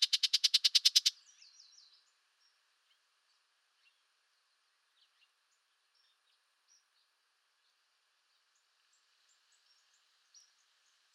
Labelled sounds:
Yellow-breasted Chat (Icteria virens)
- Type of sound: song